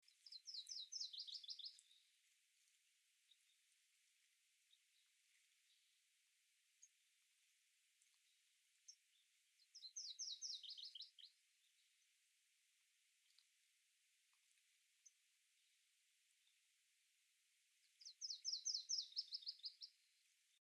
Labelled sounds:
Virginia's Warbler (Leiothlypis virginiae)
- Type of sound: song
- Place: Los Alamos, Los Alamos County, New Mexico, United States
- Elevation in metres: 1900
- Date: 2015-04-25 06:30